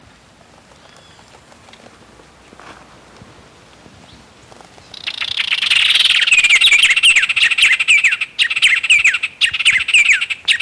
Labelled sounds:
White-rumped Tanager (Cypsnagra hirundinacea)
- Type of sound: duet
- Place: Chapada dos Guimaraes, Mato Grosso, Brazil
- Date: 2005-07-18 15:30
- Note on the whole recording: ID certainty 100%. (Archiv. tape 371 side A track 6 seq. A)